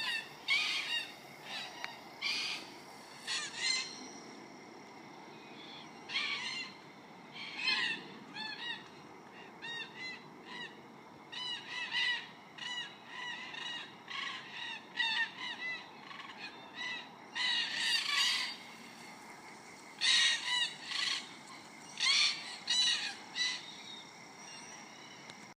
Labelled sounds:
Red-tailed Black Cockatoo (Calyptorhynchus banksii)